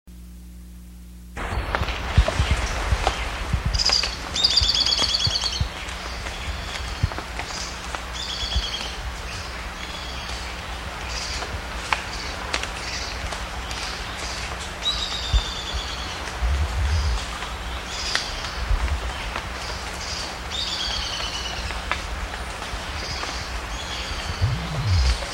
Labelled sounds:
Southern Beardless Tyrannulet (Camptostoma obsoletum)
- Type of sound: song
- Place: Cristalino Jungle Lodge, MT, Brazil
- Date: 2002-06-13 7:24
- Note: two types of vocalizations